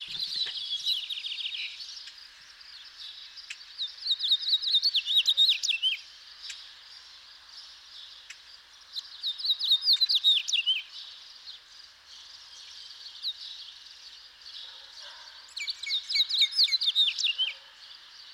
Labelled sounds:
House Finch (Haemorhous mexicanus)
- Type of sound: song
- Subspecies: sonoriensis
- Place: Privanzas Los Mochis Ahome, Sinaloa, Mexico
- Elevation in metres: 10
- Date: 2020-06-27 07:00